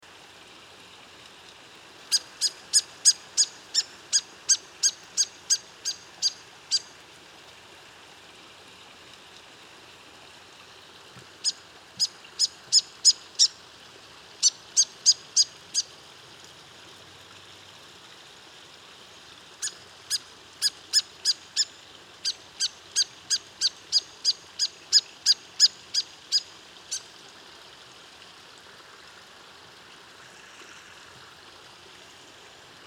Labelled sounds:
Grey Fantail (Rhipidura albiscapa)
- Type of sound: call
- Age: adult
- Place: Sheffield, Kentish Council, Tasmania, Australia
- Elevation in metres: 340
- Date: 2020-07-02 09:00